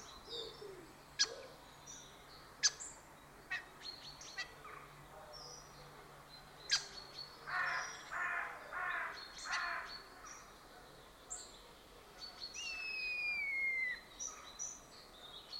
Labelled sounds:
Common Starling (Sturnus vulgaris)
- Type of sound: song